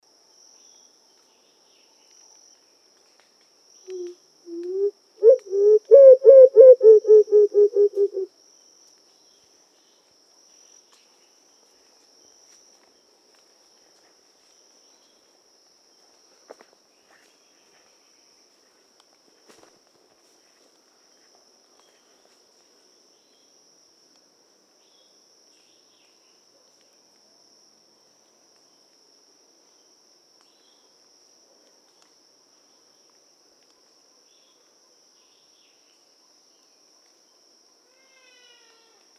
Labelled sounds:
Eastern Bronze-naped Pigeon (Columba delegorguei)
- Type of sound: song
- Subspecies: delegorguei
- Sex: male
- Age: adult
- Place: Dlinza Forest Aerial Boardwalk (near Eshowe), (South) Uthungulu DC, KwaZulu-Natal, South Africa
- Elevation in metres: 550
- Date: 2007-02-17 08:30